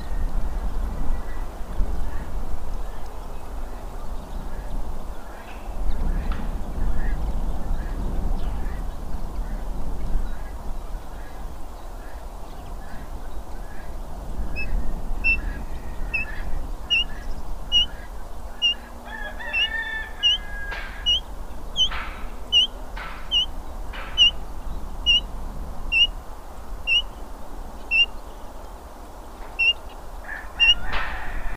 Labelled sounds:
Black-winged Kite (Elanus caeruleus)